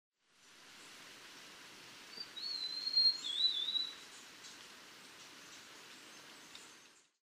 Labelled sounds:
Buff-breasted Mountain Tanager (Dubusia taeniata)
- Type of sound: song
- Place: Chamicero del Perijá Proaves Reserve, Cesar, Colombia
- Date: 2021-11-11 11:00